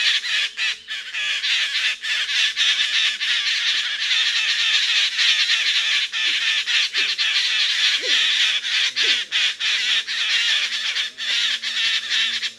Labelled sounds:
San Blas Jay (Cyanocorax sanblasianus)
- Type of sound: call